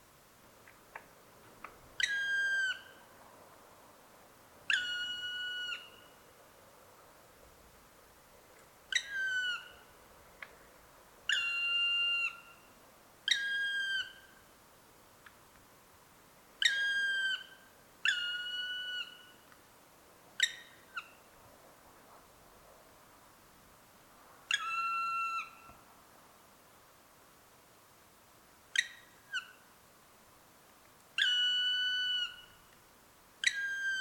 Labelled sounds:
Black Woodpecker (Dryocopus martius)